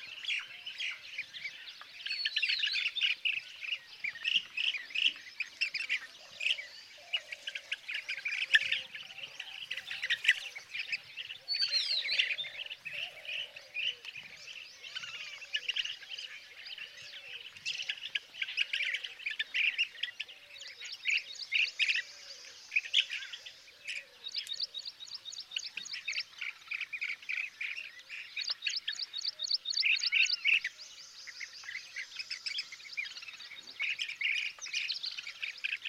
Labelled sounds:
Blue-tailed Bee-eater (Merops philippinus)
- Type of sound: call